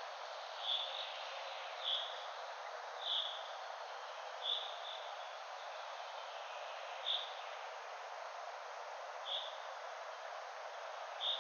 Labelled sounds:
Common Chaffinch (Fringilla coelebs)